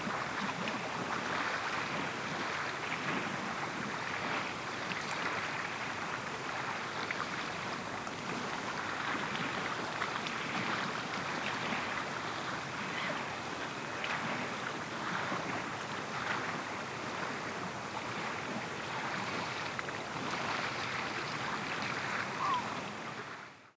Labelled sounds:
Eurasian Bittern (Botaurus stellaris)
- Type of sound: nocturnal flight call